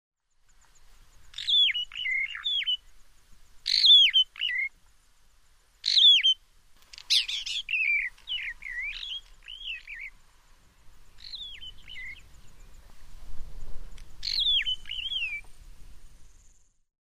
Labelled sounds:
Sooty Chat (Myrmecocichla nigra)
- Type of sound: song
- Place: Queen Elizabeth National Park, Uganda
- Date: 2022-06-24 16:00